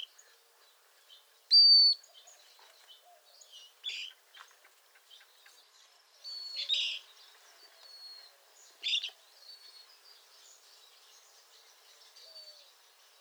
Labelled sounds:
Northern Beardless Tyrannulet (Camptostoma imberbe)